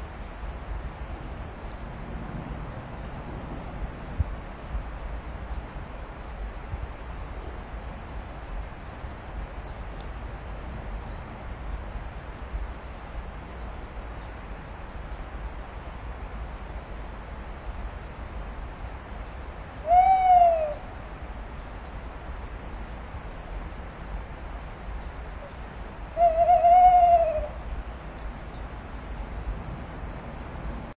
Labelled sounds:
Tawny Owl (Strix aluco)
- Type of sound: song